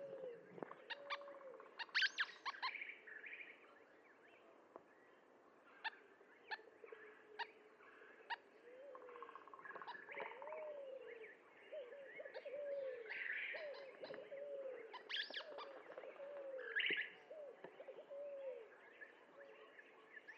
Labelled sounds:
Red-billed Pigeon (Patagioenas flavirostris)
- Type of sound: song